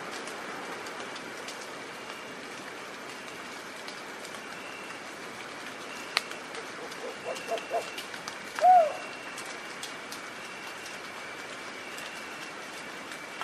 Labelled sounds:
Rufous-banded Owl (Strix albitarsis)
- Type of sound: song